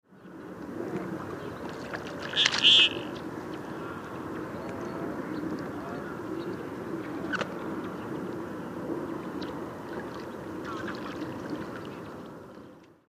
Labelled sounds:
Common Goldeneye (Bucephala clangula)
- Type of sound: song
- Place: Marsch Teiche, Windheimer Marsch, Windheim, Minden-Lübbecke (near Petershagen), Detmold, Nordrhein-Westfalen, Germany
- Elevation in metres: 30
- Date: 2009-12-28 16:20